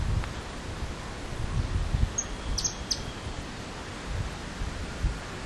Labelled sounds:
White-crested Tyrannulet (Serpophaga subcristata)
- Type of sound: call
- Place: Campus UFPel, Capão do Leão, Rio Grande do Sul, Brazil
- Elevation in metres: 20
- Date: 2019-06-28 08:30
- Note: Lone bird in small trees in a garden. Spontaneously emitting this same voice before being recorded